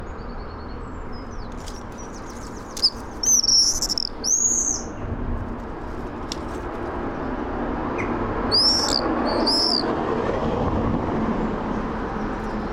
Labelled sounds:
Common Swift (Apus apus)
- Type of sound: flight call
- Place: Ireland (near Buttevant), Cork, County Cork, Ireland
- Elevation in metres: 90
- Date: 2021-06-21 18:00